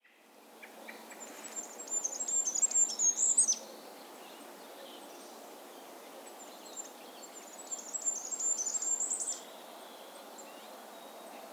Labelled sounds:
Goldcrest (Regulus regulus)
- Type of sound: song
- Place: Threecastles, Wicklow, County Wicklow, Ireland
- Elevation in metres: 180
- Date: 2017-01-20 10:30
- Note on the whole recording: Singing from small plantation of larch trees with a lot of undergrowth, mainly bramble